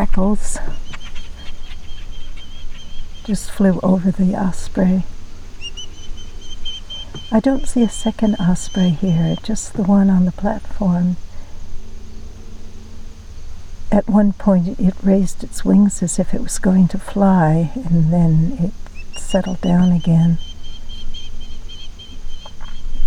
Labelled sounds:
Western Osprey (Pandion haliaetus)
- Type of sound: call